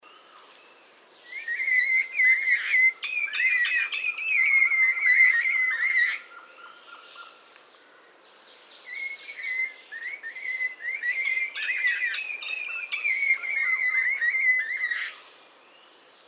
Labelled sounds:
Blue-bellied Parrot (Triclaria malachitacea)
- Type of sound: call, song
- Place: Parque Estadual Intervales. Barra Grande, Brazil
- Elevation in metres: 800
- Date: 2003-10-09 06:54
- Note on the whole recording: Secondary montane forest. Two birds, seen flying off